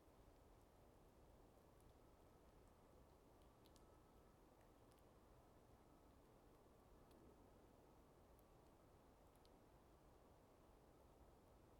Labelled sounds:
Tawny Owl (Strix aluco)
- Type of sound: call